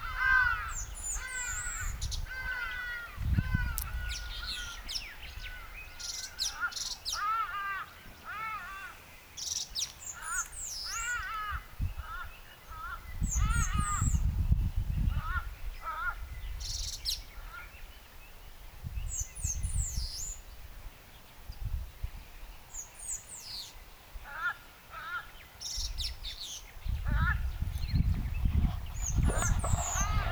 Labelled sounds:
Fiscal Flycatcher (Melaenornis silens)
- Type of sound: call